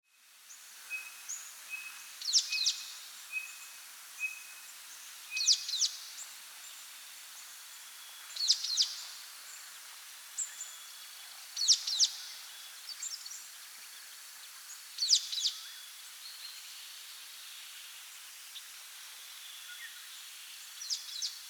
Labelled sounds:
Chubb's Cisticola (Cisticola chubbi)
- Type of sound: call
- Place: Echuya Central Forest Reserve, Kabale, Western Region, Uganda
- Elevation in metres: 2400
- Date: 2015-02-25 08:43